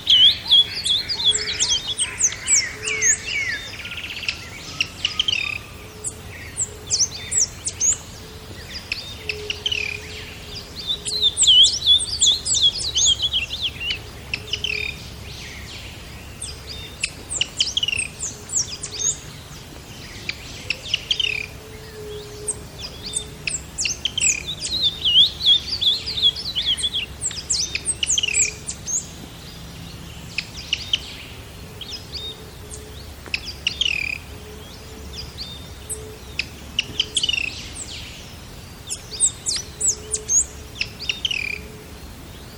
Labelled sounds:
Pearly-vented Tody-Tyrant (Hemitriccus margaritaceiventer)
- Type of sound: song